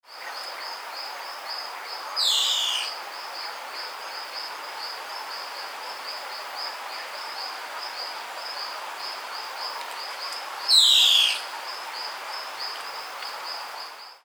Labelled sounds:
Black-spotted Bare-eye (Phlegopsis nigromaculata)
- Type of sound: call
- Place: Pantiacolla Lodge, Madre de Dios, Peru
- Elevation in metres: 420
- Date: 2019-09-28 05:36